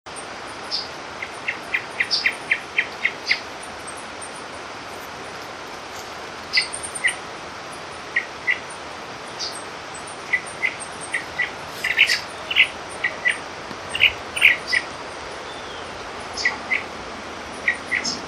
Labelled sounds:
Southern White-fringed Antwren (Formicivora grisea)
- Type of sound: song
- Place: Britânia, Goiás, Brazil
- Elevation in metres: 280
- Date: 2018-05-20 9:10